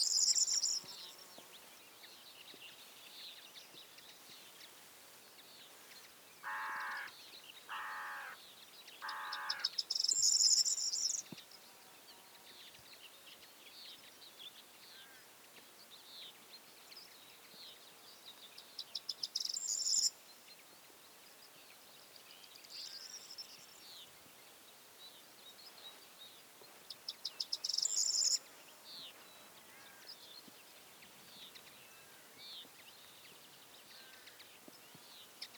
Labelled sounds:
Corn Bunting (Emberiza calandra)
- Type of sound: song